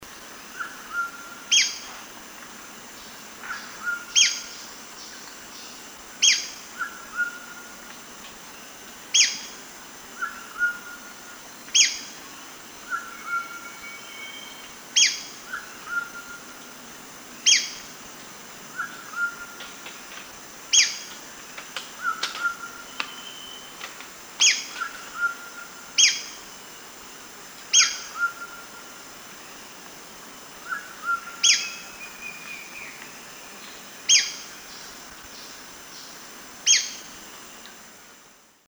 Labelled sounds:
White-crested Spadebill (Platyrinchus platyrhynchos)
- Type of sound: call
- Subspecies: platyrhynchos
- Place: São Gabriel da Cachoeira, Amazonas, Brazil
- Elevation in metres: 70
- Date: 1998-12-19 08:40
- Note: Right bank of rio Negro. ssp. presumed from location. Terra firme forest. Two birds, perching motionless about 7m above ground for longish periods, then moving to a different perch